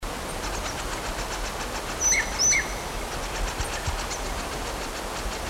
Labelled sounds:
Great Thrush (Turdus fuscater)
- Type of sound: call
- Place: Finca La Selva (Quebrada San Jose), sobre Toche, Cajamarca, Tolima, Colombia
- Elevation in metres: 2600
- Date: 1998-07-18 15:30